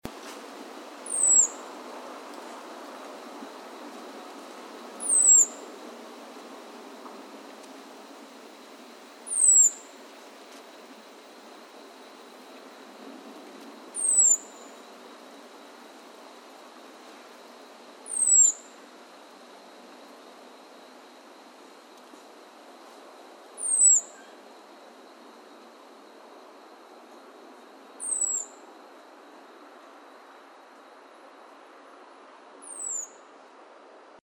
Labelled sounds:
Orange-billed Nightingale-Thrush (Catharus aurantiirostris)
- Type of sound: call
- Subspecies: aurantiirostris
- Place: Guamitas, PN Henri Pittier, Aragua, Venezuela
- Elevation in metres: 650
- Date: 2008-01-31 15:30
- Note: Call in response to playback